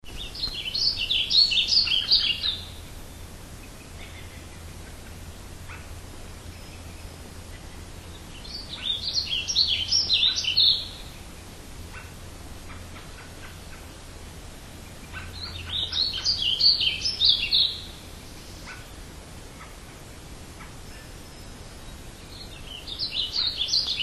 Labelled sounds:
Warbling Vireo (Vireo gilvus)
- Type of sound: song
- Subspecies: swainsoni
- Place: Crabapple Lake, Sooke Hills, Vancouver Island, British Columbia, Canada
- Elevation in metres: 420
- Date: 2011-06-10 14:30